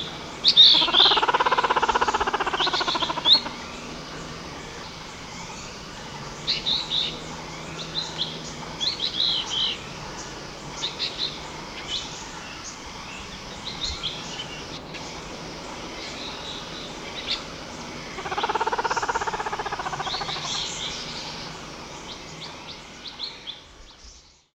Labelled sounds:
Germain's Peacock-Pheasant (Polyplectron germaini)
- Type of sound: song